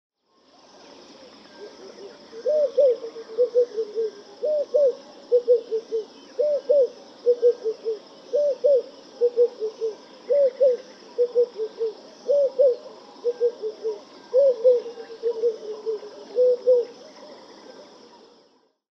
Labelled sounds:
Red-eyed Dove (Streptopelia semitorquata)
- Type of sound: song
- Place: Kilimanjaro Golf and Wildlife Estate, Usa River, Arusha, Tanzania
- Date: 2019-11-10 07:00